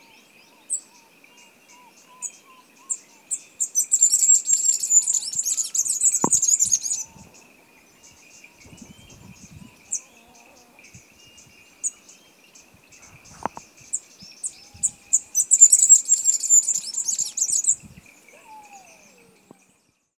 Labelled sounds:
Masked Flowerpiercer (Diglossa cyanea)
- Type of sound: song